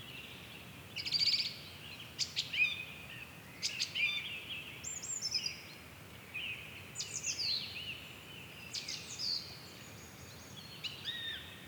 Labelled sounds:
Song Thrush (Turdus philomelos)
- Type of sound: song